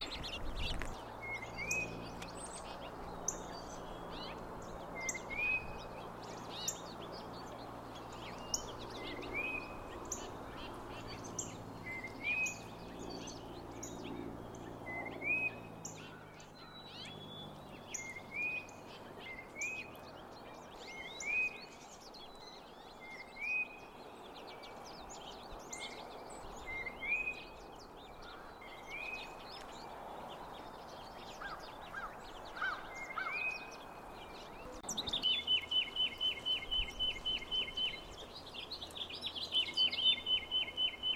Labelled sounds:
Tufted Titmouse (Baeolophus bicolor)
- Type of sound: call
- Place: Turners Falls Canal, Massachusetts, United States
- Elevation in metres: 512